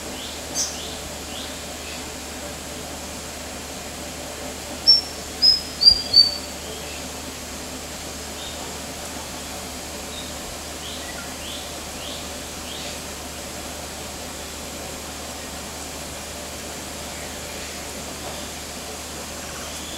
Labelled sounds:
White-throated Fantail (Rhipidura albicollis)
- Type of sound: song